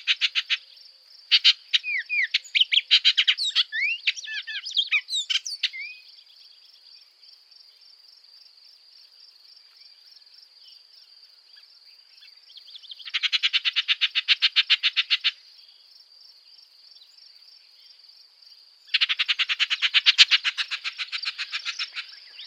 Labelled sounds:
Bullock's Oriole (Icterus bullockii)